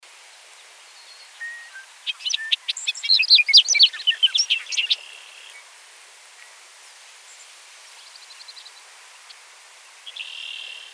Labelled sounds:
Bobolink (Dolichonyx oryzivorus)
- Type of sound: song
- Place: Fermilab, DuPage County, Illinois, United States
- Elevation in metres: 220
- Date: 2016-05-24 17:23
- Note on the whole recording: Same individual as XC318350